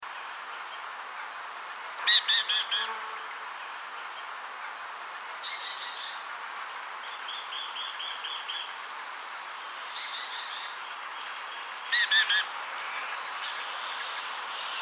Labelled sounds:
Red-capped Forest Warbler (Artisornis metopias)
- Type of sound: call
- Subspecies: metopias
- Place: Magamba Forest, Mazumbai Forest Reserve, Tanga, Tanzania
- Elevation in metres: 1700
- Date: 2017-10-22 11:20
- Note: calls near a nest. Same bird as XC429822